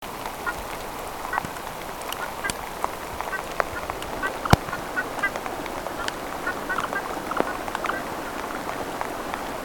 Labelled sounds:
Andean Ibis (Theristicus branickii)
- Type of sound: call
- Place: Lamay, Peru
- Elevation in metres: 3900
- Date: 2010-01-14 10:10
- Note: Sometimes treated as a good species, Andean Ibis